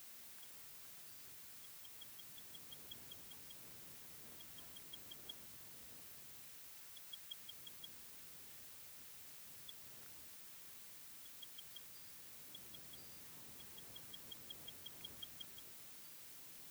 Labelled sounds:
Cricket Warbler (Spiloptila clamans)
- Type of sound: song
- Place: Aousserd road, Western Sahara, Morocco
- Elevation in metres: 280
- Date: 2024-01-02 18:30